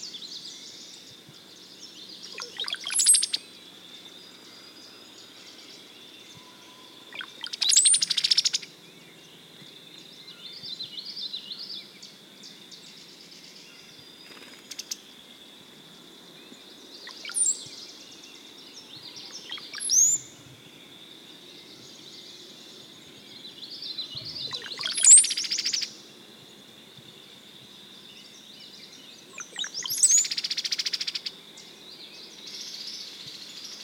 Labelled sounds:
Brown-headed Cowbird (Molothrus ater)